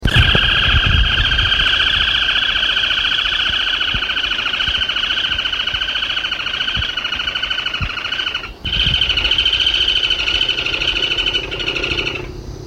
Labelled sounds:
Black-tailed Crake (Zapornia bicolor)
- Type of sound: song
- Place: Tambon Ban Luang, Amphoe Chom Thong, Chang Wat Chiang Mai, Thailand
- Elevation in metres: 2600
- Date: 1994-12-28 10:00